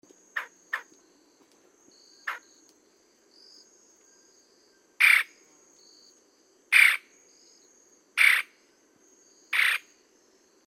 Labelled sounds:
Black-bellied Gnateater (Conopophaga melanogaster)
- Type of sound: song
- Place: Serra dos Carajás. Grota Funda road, Brazil
- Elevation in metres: 240
- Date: 2005-10-25 7:55